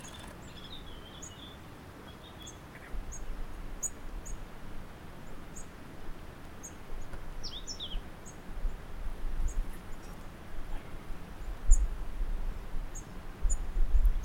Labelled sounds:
Scarlet-tufted Sunbird (Nectarinia johnstoni)
- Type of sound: call
- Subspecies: dartmouthi
- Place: Rwenzori Mountains, Western Region, Uganda
- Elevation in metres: 3425
- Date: 2023-06-28 10:30